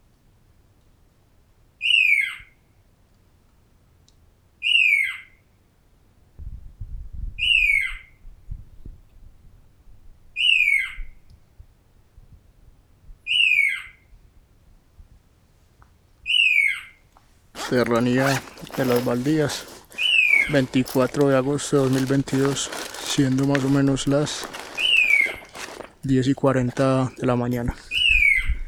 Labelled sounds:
Ocellated Tapaculo (Acropternis orthonyx)